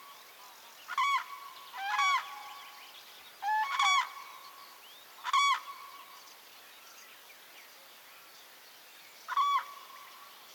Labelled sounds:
Common Crane (Grus grus)